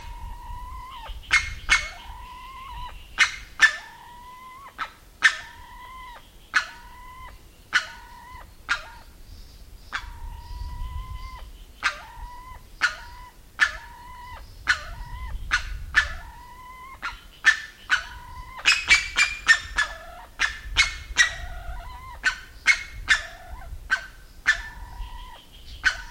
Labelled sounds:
Band-tailed Guan (Penelope argyrotis)
- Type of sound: alarm call
- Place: Ocaña, Agua de la Virgen, Cerro de la virgen, Norte de Santander, Colombia
- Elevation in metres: 1600
- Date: 2005-07-30 5:28
- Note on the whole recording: Reclamo de alarma, al final vocalizacionoes en vuelo